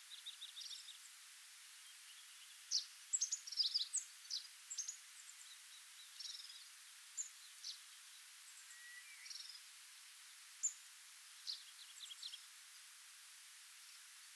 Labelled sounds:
Red-fronted Serin (Serinus pusillus)
- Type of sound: call